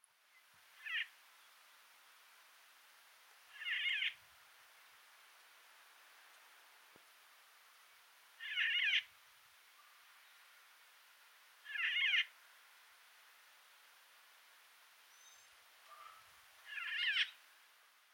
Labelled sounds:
Greater Blue-eared Starling (Lamprotornis chalybaeus)
- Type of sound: call
- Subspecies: chalybaeus
- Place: Toubab Dialaw, Thiès, Senegal
- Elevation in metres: 15
- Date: 2016-04-14 08:00
- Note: Single bird calling from top of a tree